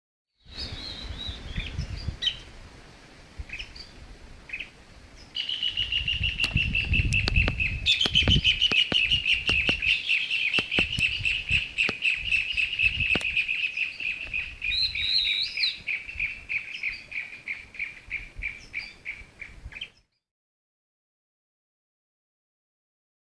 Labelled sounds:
Pale-legged Hornero (Furnarius leucopus)
- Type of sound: song
- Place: Pão de Açúcar-Alagoas-Brasil, Brazil
- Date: 2011-10-05 0:23
- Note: gravado no riacho da onça... Onde ainda existe grande parte de caatinga preservada